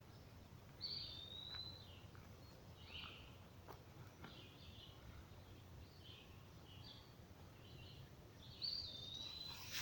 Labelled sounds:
Eastern Wood Pewee (Contopus virens)
- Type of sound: call, song
- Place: Island of Montreal (near Montreal), Montreal, Quebec, Canada
- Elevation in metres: 110
- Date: 2019-06-24 07:50